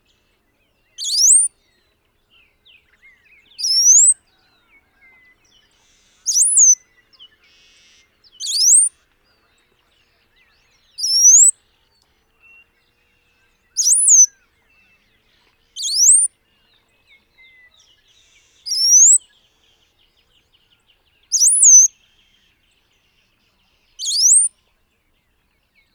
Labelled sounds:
Grey-winged Inca Finch (Incaspiza ortizi)